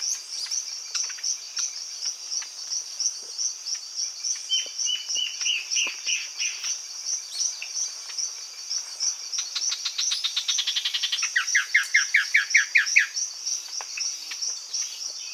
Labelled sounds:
Chattering Gnatwren (Ramphocaenus sticturus)